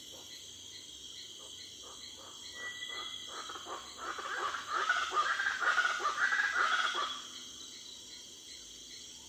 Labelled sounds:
Speckled Chachalaca (Ortalis guttata)
- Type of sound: call
- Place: Allpahuayo-Mishana Reserve, Loreto, Peru
- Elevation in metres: 130
- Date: 2015-05-30 14:00